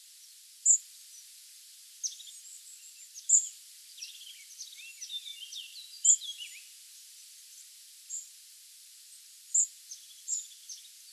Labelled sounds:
Eurasian Wren (Troglodytes troglodytes)
- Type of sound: begging call